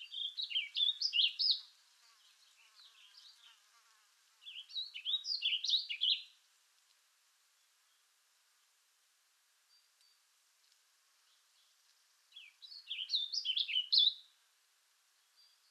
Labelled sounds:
Warbling Vireo (Vireo gilvus)
- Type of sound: song